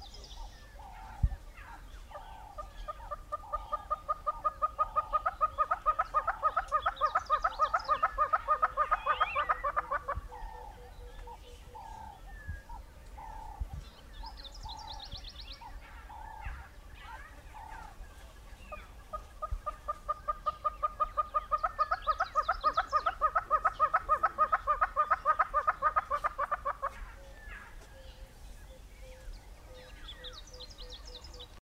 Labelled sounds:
Damara Red-billed Hornbill (Tockus damarensis)
- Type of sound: song